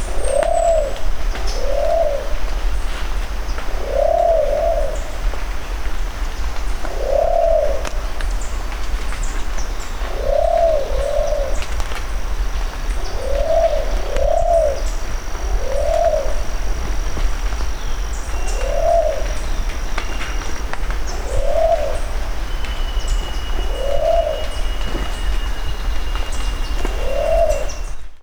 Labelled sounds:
Plumbeous Pigeon (Patagioenas plumbea)
- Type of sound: call